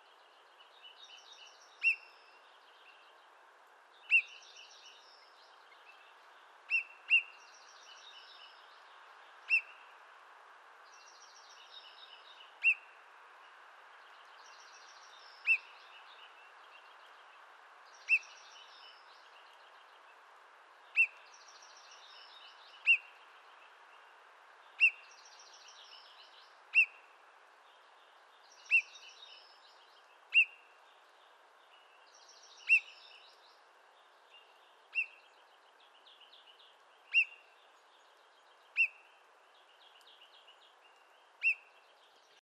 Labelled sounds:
Greater Pewee (Contopus pertinax)